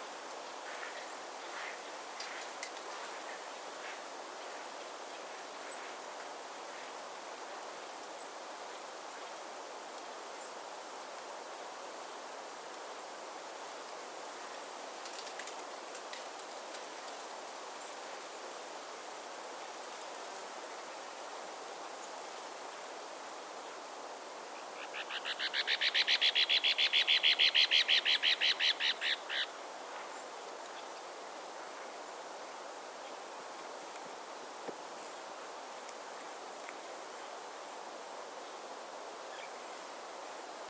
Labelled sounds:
Thick-billed Miner (Geositta crassirostris)
- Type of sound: song